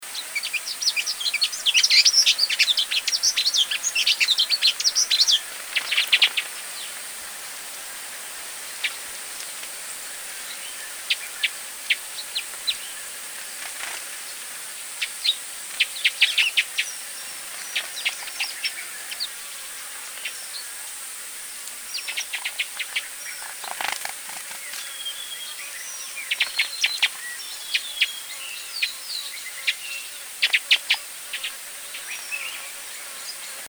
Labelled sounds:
Whyte's Double-collared Sunbird (Cinnyris whytei)
- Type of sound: song
- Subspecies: whytei
- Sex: male
- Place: Rocky outcrop near Chowo Forest patch, Nyika NP, Chitipa, Northern Region, Malawi
- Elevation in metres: 2200
- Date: 2015-12-02 06:12
- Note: Song and "chup" call notes. In low dense scrub around an exposed rocky outcrop